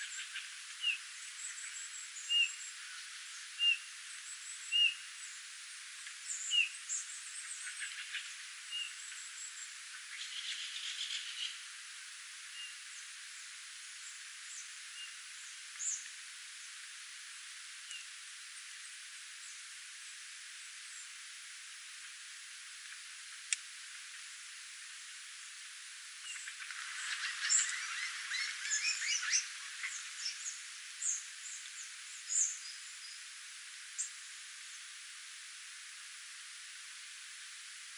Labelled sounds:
Hawfinch (Coccothraustes coccothraustes)
- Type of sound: call